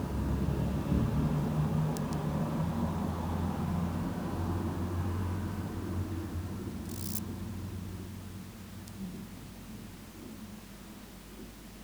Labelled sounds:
Ctenodecticus ramburi
- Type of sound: calling song